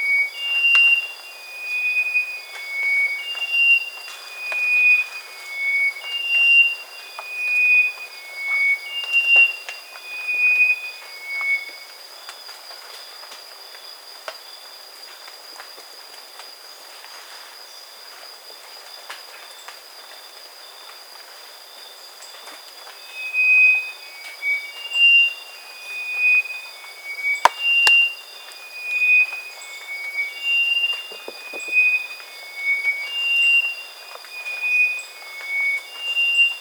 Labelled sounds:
Chestnut-breasted Wren (Cyphorhinus thoracicus)
- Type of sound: song